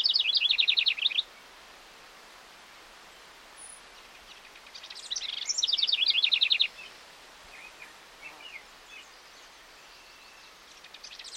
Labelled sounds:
House Wren (Troglodytes aedon)
- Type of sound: song